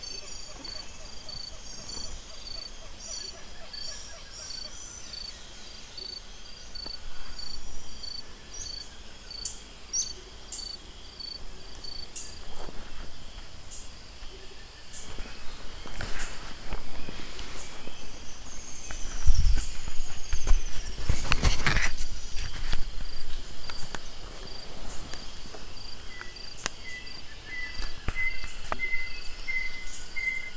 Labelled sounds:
Snowcap (Microchera albocoronata)
- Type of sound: call
- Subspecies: parvirostris
- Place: El Copal Reserve, Costa Rica
- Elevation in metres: 1000
- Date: 2020-03-12 06:30